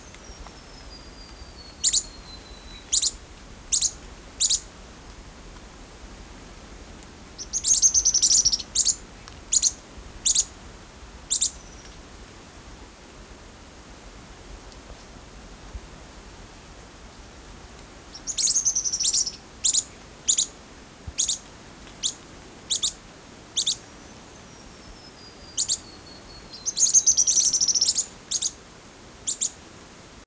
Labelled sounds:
Pallid Spinetail (Cranioleuca pallida)